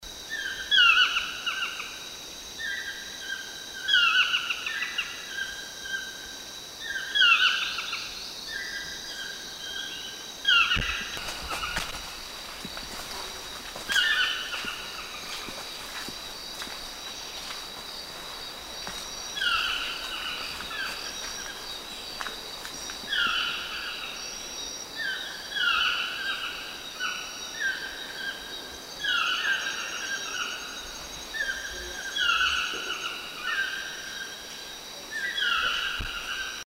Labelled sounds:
Yellow-throated Toucan (Ramphastos ambiguus)
- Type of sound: song
- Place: Las Heliconias Lodge, Volcan Tenorio, Alajuela, Costa Rica
- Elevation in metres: 550
- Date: 2014-01-12 08:30